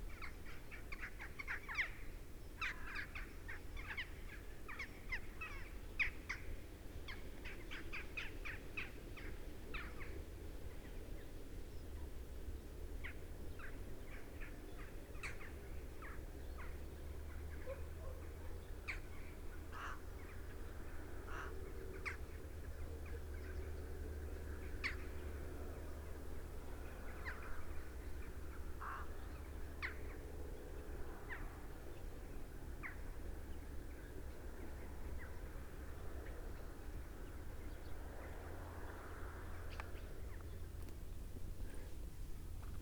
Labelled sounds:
Rook (Corvus frugilegus)